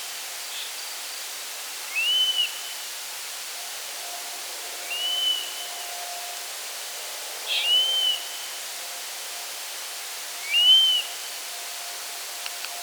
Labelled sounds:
Eurasian Stone-curlew (Burhinus oedicnemus)